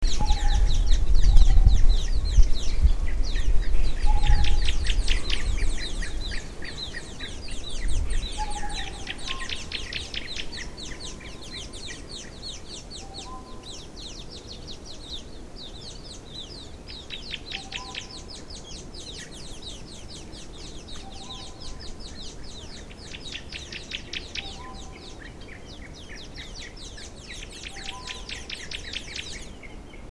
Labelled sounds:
Red-backed Mannikin (Spermestes nigriceps)
- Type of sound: song
- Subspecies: nigriceps
- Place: Karura Forest, Nairobi, Kenya
- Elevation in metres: 1700
- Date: 2012-01-29
- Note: Flock with juveniles